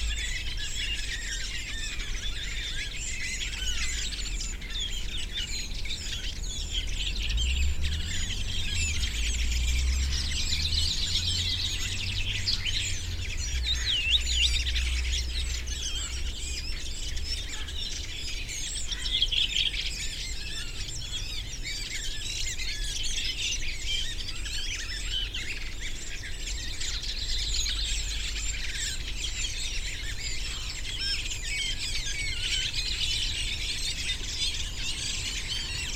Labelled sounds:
Redwing (Turdus iliacus)
- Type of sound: call